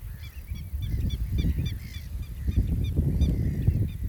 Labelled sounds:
Black-winged Stilt (Himantopus himantopus)
- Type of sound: alarm call, flight call
- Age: adult
- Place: Great Britain (near Frampton), Lincolnshire, England, United Kingdom
- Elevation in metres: 10
- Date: 2023-07-13 07:30
- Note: Flight calls from bird with two juveniles nearby